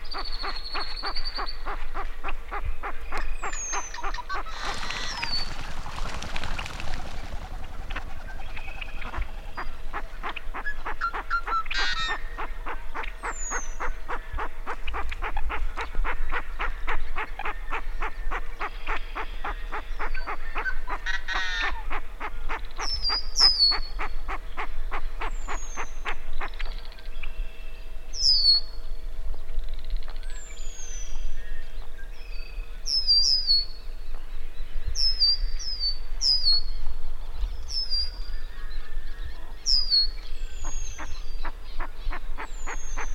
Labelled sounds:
Ring-necked Duck (Aythya collaris)
- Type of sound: call